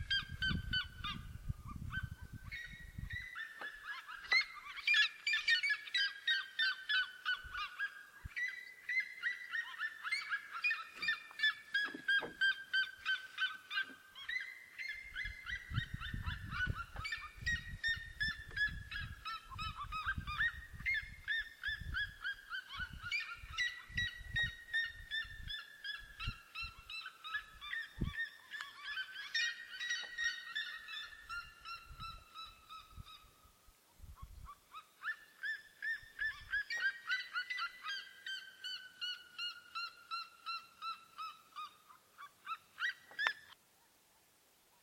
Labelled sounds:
Red-legged Seriema (Cariama cristata)